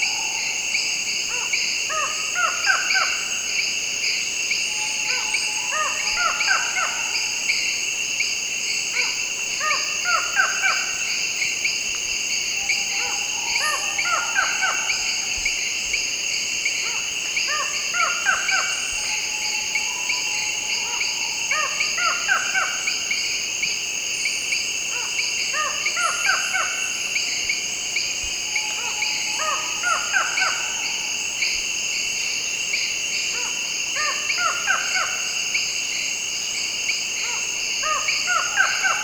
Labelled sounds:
Lined Forest Falcon (Micrastur gilvicollis)
- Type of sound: call